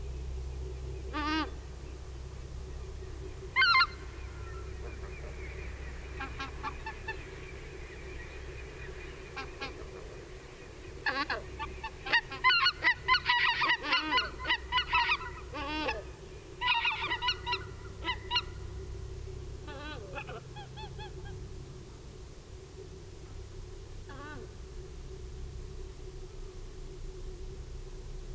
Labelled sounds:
Greater White-fronted Goose (Anser albifrons)
- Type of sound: nocturnal flight call
- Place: Tjele, Viborg Municipality, Central Denmark Region, Denmark
- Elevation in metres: 10
- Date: 2024-02-26 20:30